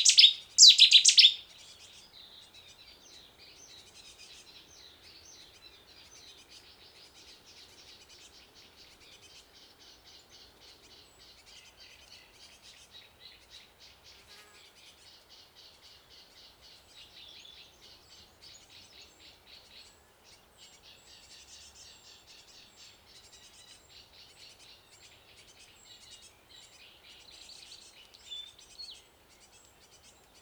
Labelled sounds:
Cetti's Warbler (Cettia cetti)
- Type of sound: song